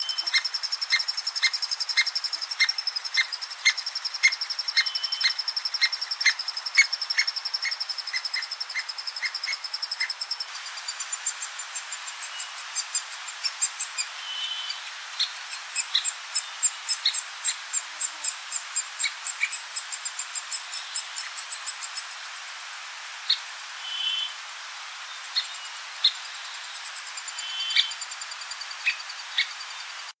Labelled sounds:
Eurasian Three-toed Woodpecker (Picoides tridactylus)
- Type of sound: begging call, call
- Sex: female, male
- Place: Dividal, Målselv, Troms, Norway
- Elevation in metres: 420
- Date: 2005-06-19 14:00
- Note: Extracted from videotape Canon camera Mini-DV